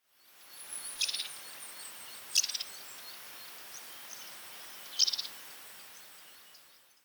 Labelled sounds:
Grey-throated Martin (Riparia chinensis)
- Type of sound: call
- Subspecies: chinensis
- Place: Mekong channels, Sangthong district, Vientiane Prefecture, Laos
- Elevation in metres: 180
- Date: 2023-12-04 07:45
- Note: 1 of 2 birds calling in flight, in general area where species is likely to breed